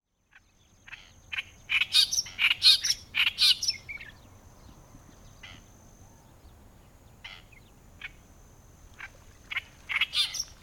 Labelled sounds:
Clamorous Reed Warbler (Acrocephalus stentoreus)
- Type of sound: song
- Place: Ajban Farm, United Arab Emirates
- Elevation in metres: 40
- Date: 2021-02-26 07:30
- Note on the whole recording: Singing from small reedbed on still morning; not seen. Also Black-winged Stilts in background